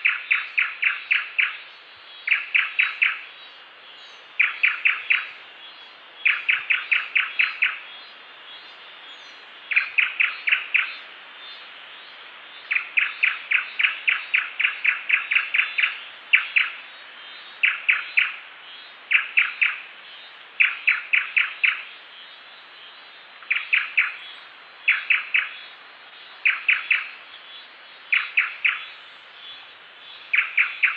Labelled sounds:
Blue-backed Manakin (Chiroxiphia pareola)
- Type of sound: call